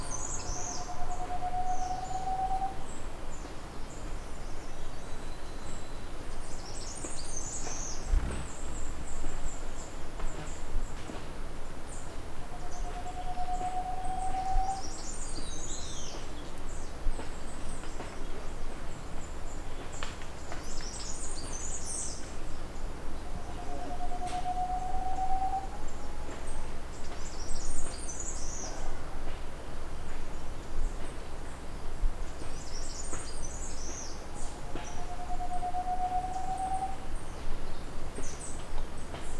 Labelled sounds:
Moustached Antpitta (Grallaria alleni)
- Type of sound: song
- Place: Paz de las Aves, Pichincha, Ecuador
- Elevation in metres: 1800
- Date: 2023-11-13 09:36